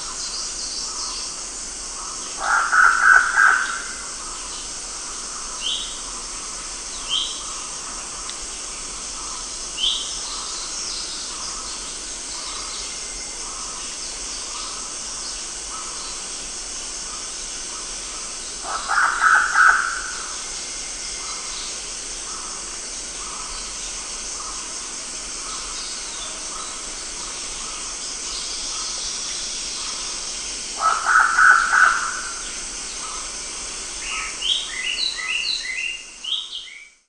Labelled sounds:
Grey Peacock-Pheasant (Polyplectron bicalcaratum)
- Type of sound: call